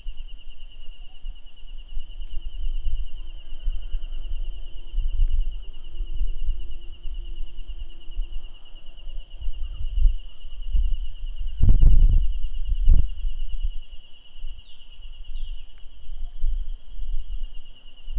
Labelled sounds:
Black-capped Tanager (Stilpnia heinei)
- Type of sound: song
- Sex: male
- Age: adult
- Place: Andes, Heliconia, Antioquia, Colombia
- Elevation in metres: 1900
- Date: 2017-07-03 07:00
- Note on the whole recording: Male seen and heard on forest interior of andean pre montane forest, from canopy. Common in the place. I a amplify the cut